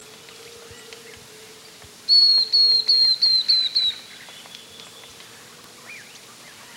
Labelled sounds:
Northern Beardless Tyrannulet (Camptostoma imberbe)
- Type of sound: song
- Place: Panuco road, Sinaloa, Mexico
- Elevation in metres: 600
- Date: 2002-04-04 06:30
- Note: ID certainty 100%. (Archiv. tape 146 side A track 32 seq. A)